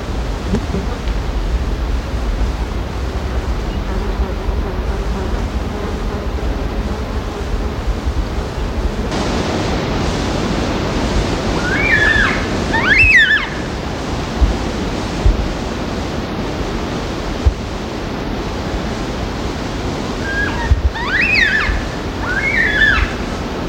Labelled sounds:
Carnaby's Black Cockatoo (Zanda latirostris)
- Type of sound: call